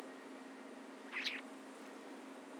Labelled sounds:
Common Starling (Sturnus vulgaris)
- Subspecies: vulgaris